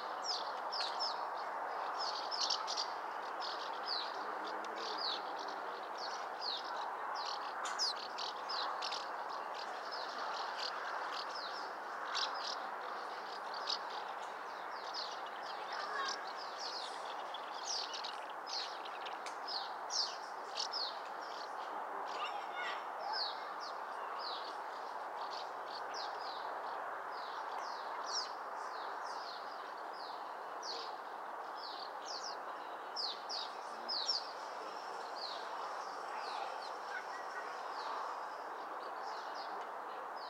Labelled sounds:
Common House Martin (Delichon urbicum)
- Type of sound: flight call